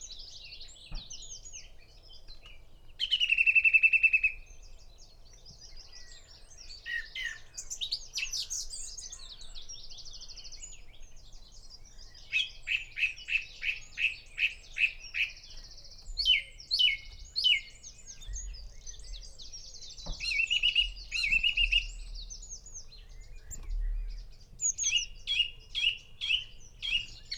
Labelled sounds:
Song Thrush (Turdus philomelos)
- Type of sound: song